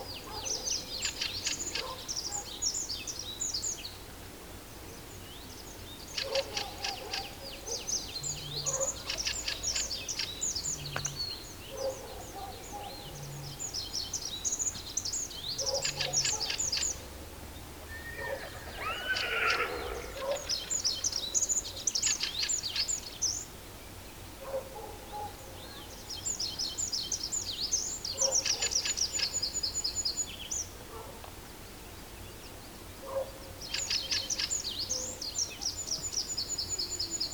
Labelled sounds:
Olive-backed Pipit (Anthus hodgsoni)
- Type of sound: song